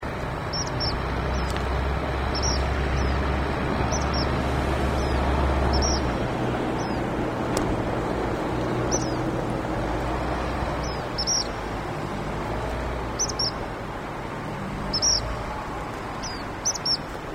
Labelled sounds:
Black Phoebe (Sayornis nigricans)
- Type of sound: song
- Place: Vaqueros, Salta, Argentina
- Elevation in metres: 1230
- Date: 2007-04-23
- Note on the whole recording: From treetop on river bank. Tape ref. Edirol R09_0032c